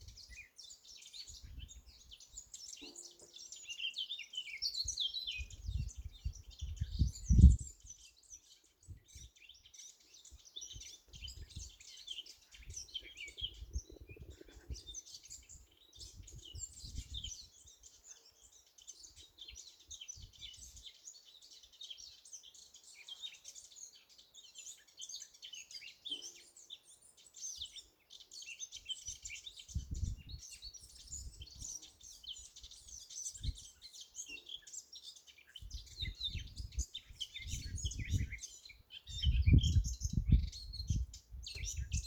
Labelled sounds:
Eurasian Blackcap (Sylvia atricapilla)
- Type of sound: song